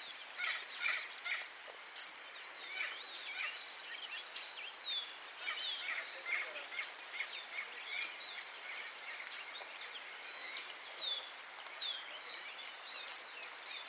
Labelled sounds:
Orange-browed Hemispingus (Kleinothraupis calophrys)
- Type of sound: song